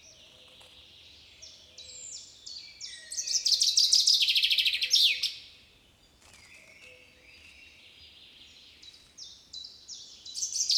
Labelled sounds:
Common Chaffinch (Fringilla coelebs)
- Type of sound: song